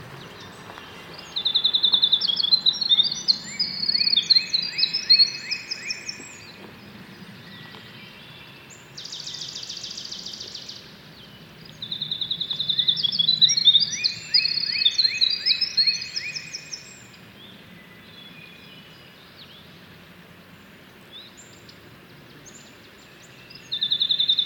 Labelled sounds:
Winter Wren (Troglodytes hiemalis)
- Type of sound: song
- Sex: male
- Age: adult
- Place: Cow Path Lane, Hollis, Hillsborough County, New Hampshire, United States
- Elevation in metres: 90
- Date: 2021-04-24 06:30